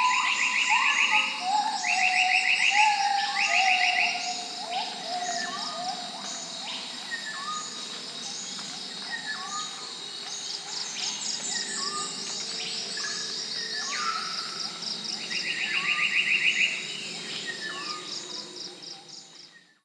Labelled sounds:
Blyth's Paradise Flycatcher (Terpsiphone affinis)
- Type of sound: song